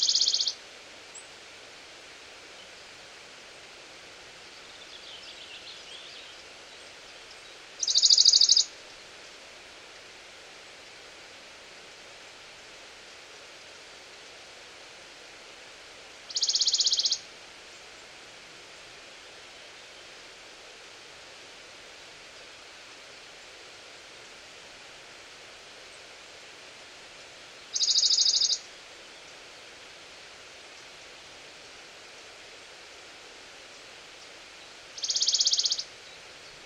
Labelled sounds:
Western Bonelli's Warbler (Phylloscopus bonelli)
- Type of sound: song